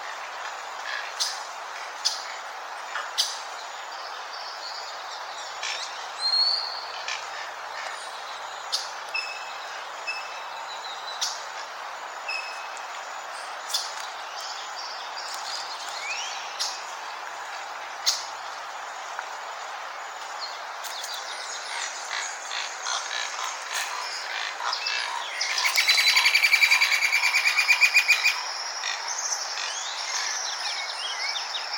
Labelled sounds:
Straight-billed Woodcreeper (Dendroplex picus)
- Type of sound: call, song
- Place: Costa del Este, near Panama City, Panama
- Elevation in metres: 0
- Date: 2020-05-26 07:03
- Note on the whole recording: Chips and songs from a pair of foraging Straight-billed Woodcreepers